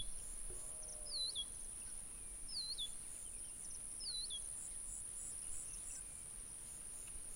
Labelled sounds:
Yellow-throated Longclaw (Macronyx croceus)
- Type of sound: song
- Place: Yamoussoukro, Lacs, Ivory Coast
- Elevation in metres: 260
- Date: 2015-01-29 18:00